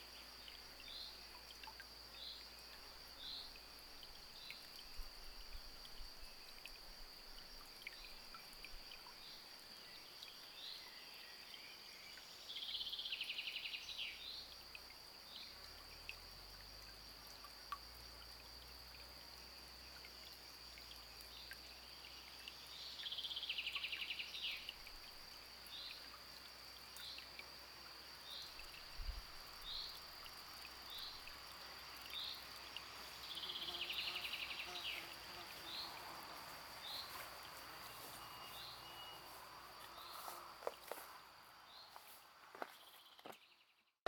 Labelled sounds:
Common Nightingale (Luscinia megarhynchos)
- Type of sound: song